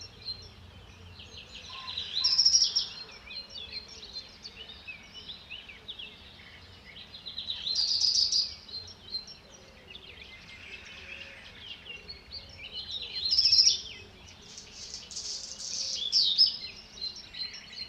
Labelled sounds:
Black Redstart (Phoenicurus ochruros)
- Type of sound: song